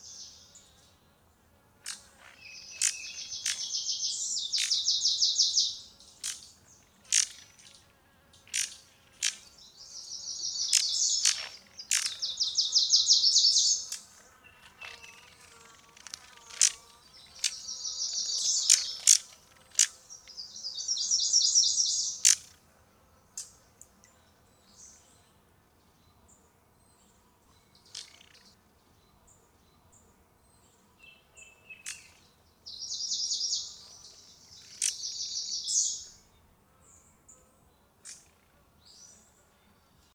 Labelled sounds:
Amethyst-throated Mountaingem (Lampornis amethystinus)
- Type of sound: call